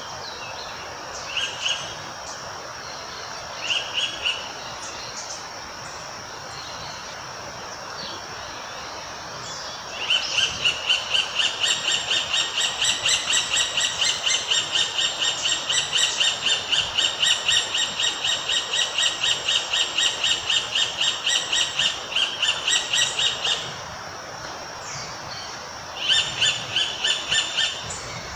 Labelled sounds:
Roadside Hawk (Rupornis magnirostris)
- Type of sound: song